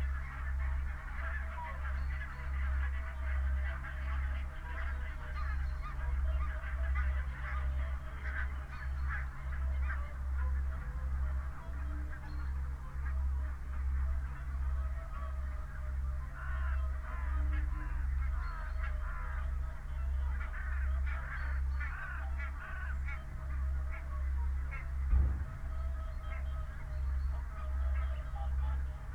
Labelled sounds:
Barnacle Goose (Branta leucopsis)